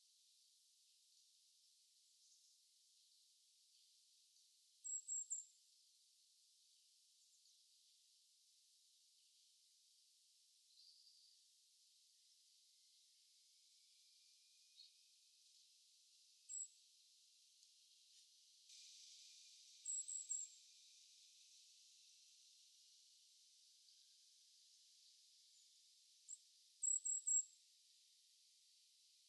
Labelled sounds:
Goldcrest (Regulus regulus)
- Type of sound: call